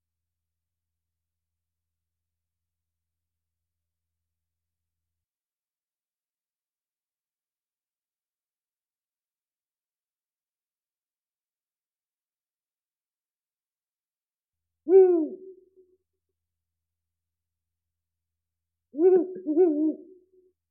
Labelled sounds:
Ural Owl (Strix uralensis)
- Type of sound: call